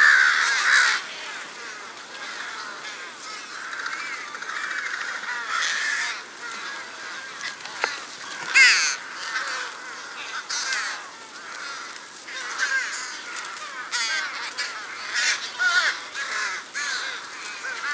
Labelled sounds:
American Crow (Corvus brachyrhynchos)
- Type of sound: call